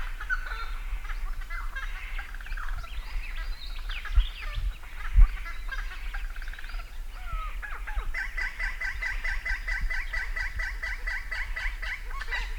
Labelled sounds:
Noisy Friarbird (Philemon corniculatus)